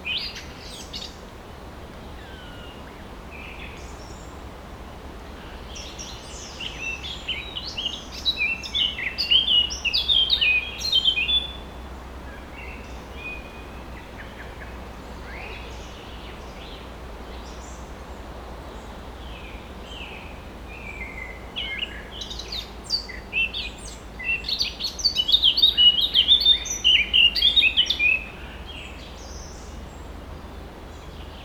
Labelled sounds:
Eurasian Blackcap (Sylvia atricapilla)
- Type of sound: song